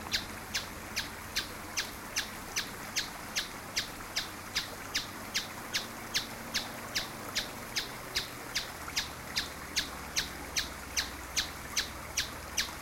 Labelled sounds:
Rock Tapaculo (Scytalopus petrophilus)
- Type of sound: song
- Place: Parque Ecologico Quedas do Rio Bonito, Lavras, Minas Gerais, Brazil
- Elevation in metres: 990
- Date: 2012-02-28 16:51
- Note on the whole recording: After playback of S. diamantinensis song. Distance to mic. 2m. Watched singing from ground. Missed first few notes. Bad river and vehicle noise